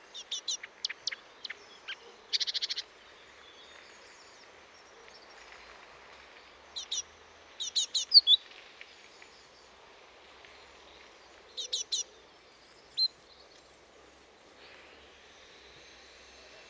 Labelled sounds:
Marsh Warbler (Acrocephalus palustris)
- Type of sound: song